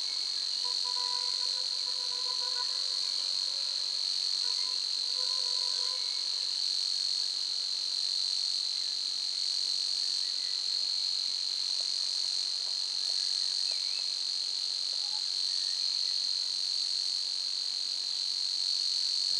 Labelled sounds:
Savi's Warbler (Locustella luscinioides)